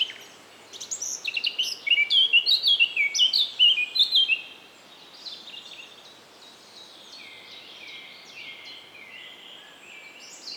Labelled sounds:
Eurasian Blackcap (Sylvia atricapilla)
- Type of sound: song